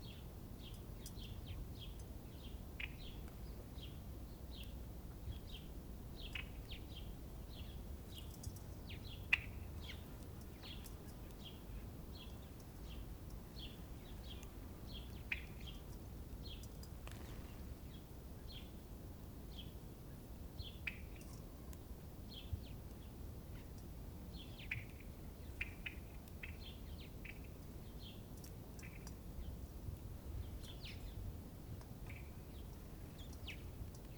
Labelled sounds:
Red-winged Blackbird (Agelaius phoeniceus)
- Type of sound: call